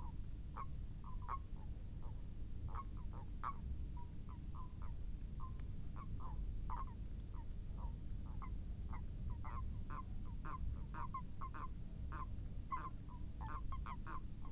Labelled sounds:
Common Toad (Bufo bufo)
- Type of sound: advertisement call